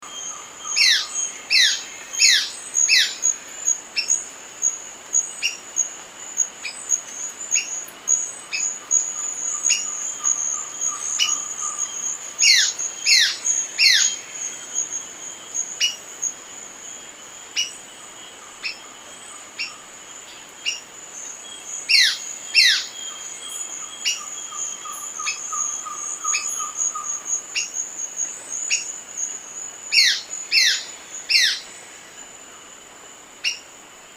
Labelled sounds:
Ochre-bellied Flycatcher (Mionectes oleagineus)
- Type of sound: call, song
- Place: Guyana Trail, Bolívar, Venezuela
- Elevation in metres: 170
- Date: 2009-03-24